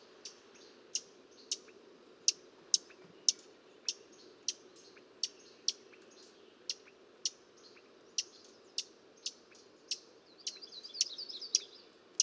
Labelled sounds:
Lincoln's Sparrow (Melospiza lincolnii)
- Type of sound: call
- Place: Domano Park, Canada
- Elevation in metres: 600
- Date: 2022-07-07 07:30